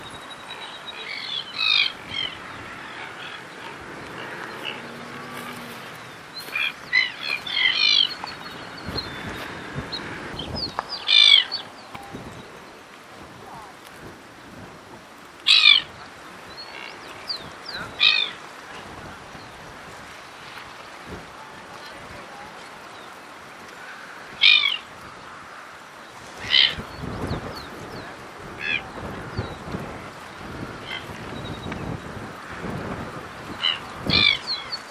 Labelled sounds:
Brown-hooded Gull (Chroicocephalus maculipennis)
- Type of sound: flight call
- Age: adult
- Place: Rio Grande, Rio Grande do Sul, Brazil
- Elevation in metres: 10
- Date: 2021-11-11 9:15